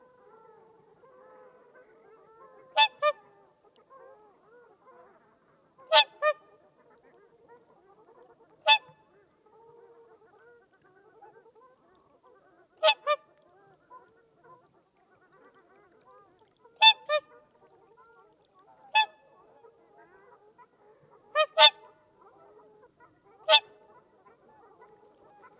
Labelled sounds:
Whooper Swan (Cygnus cygnus)
- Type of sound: call, song
- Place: Zavkhan, Uvs, Mongolia
- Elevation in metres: 1100
- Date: 2022-09-06 07:30